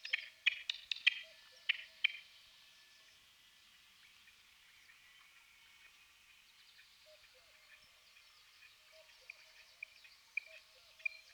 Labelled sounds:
Rock Partridge (Alectoris graeca)
- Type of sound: song